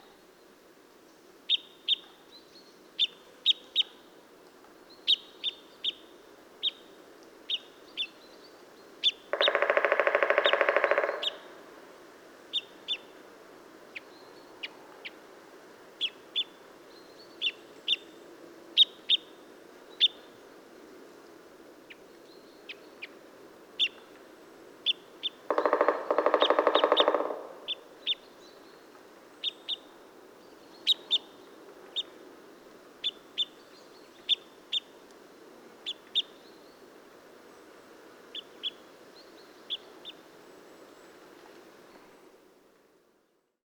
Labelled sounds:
Eurasian Three-toed Woodpecker (Picoides tridactylus)
- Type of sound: drumming